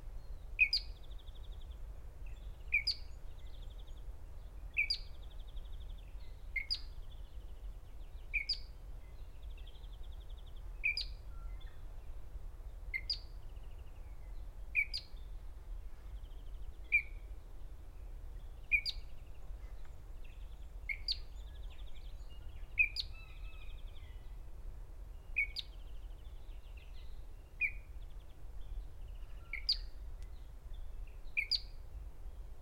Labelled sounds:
New Zealand Fernbird (Poodytes punctatus)
- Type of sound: song